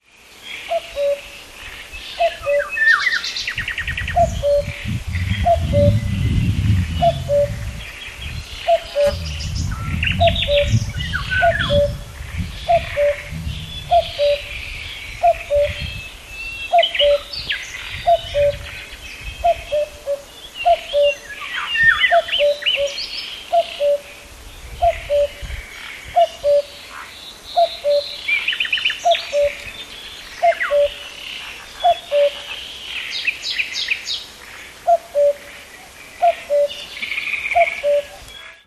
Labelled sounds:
Common Cuckoo (Cuculus canorus)
- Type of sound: song
- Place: Kakheti, Georgia
- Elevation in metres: 220
- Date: 2016-05-26 14:00